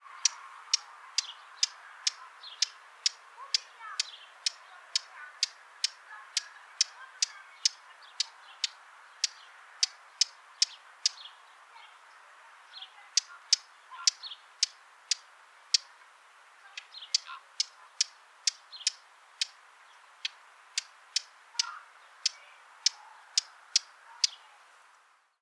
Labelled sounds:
Lesser Whitethroat (Curruca curruca)
- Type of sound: alarm call
- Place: Głogów (near Ruszowice), głogowski, Województwo dolnośląskie, Poland
- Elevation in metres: 100
- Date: 2022-06-26 15:45